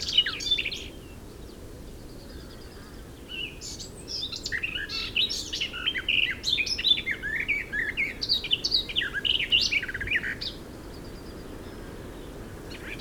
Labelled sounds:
Garden Warbler (Sylvia borin)
- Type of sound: song